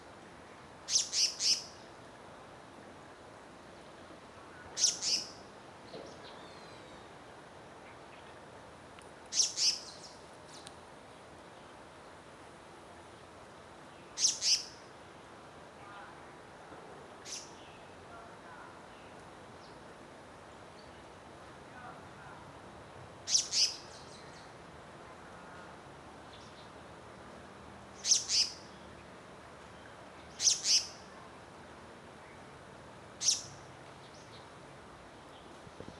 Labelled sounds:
Black-naped Monarch (Hypothymis azurea)
- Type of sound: alarm call
- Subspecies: oberholseri
- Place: Taiwan, Nantou County, Taiwan Province
- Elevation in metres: 260
- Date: 2021-01-29 09:07